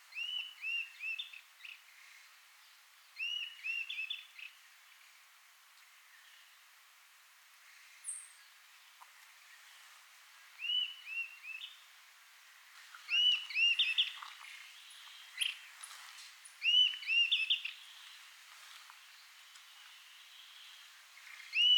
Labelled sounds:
Yungas Tyrannulet (Phyllomyias weedeni)